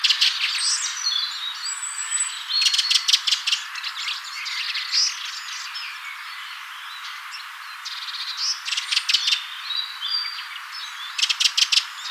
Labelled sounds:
Redwing (Turdus iliacus)
- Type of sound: alarm call, call
- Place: Hermsdorf, Berlin, Germany
- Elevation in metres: 50
- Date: 2014-03-28 9:20